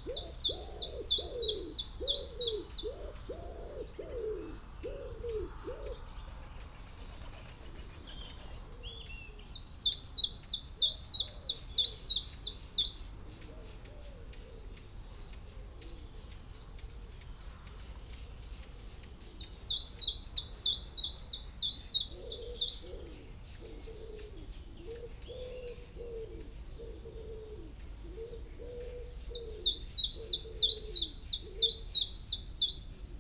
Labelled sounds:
Common Chiffchaff (Phylloscopus collybita)
- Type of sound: song